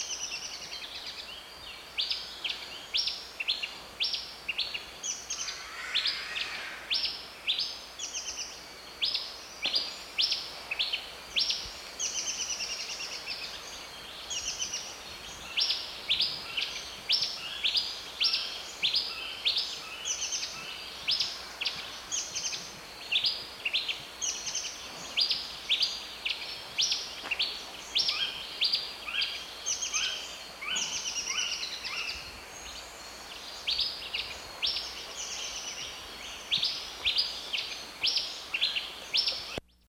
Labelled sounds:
Dusky Myzomela (Myzomela obscura)
- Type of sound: song